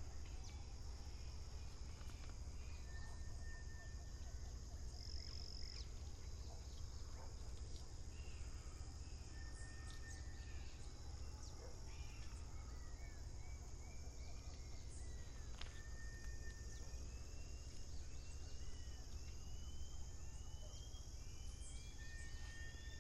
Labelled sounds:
White-naped Seedeater (Sporophila fringilloides)
- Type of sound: call